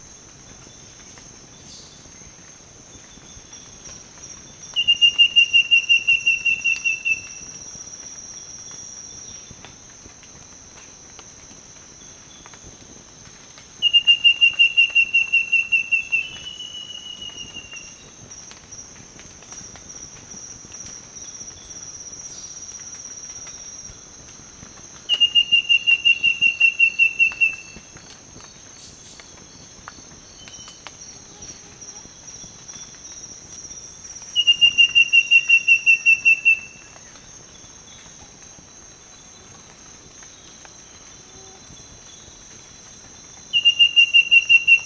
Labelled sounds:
Allpahuayo Antbird (Percnostola arenarum)
- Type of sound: song
- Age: adult
- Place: Tierra Blanca, Loreto, Peru
- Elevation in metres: 170
- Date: 2014-06-14 06:30